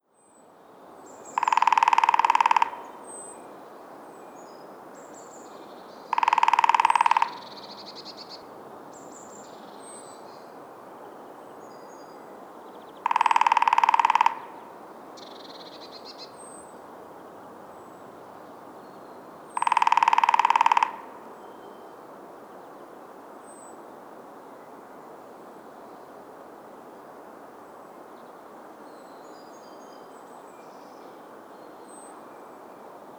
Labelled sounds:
Lesser Spotted Woodpecker (Dryobates minor)
- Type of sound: drumming
- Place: Vartiokylänlahti, Helsinki, Uusimaa, Finland
- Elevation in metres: 0
- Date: 2023-03-31 07:45